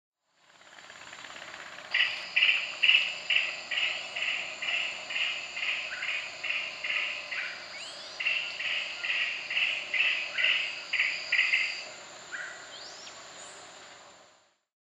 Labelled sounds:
Green Aracari (Pteroglossus viridis)
- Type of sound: call
- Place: Colakreek, Para, Suriname
- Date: 2014-03-22 11:00